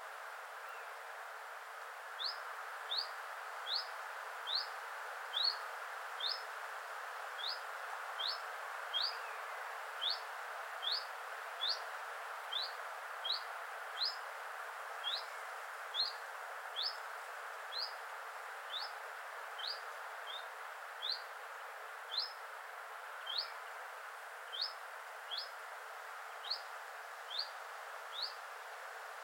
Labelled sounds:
Common Chiffchaff (Phylloscopus collybita)
- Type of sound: call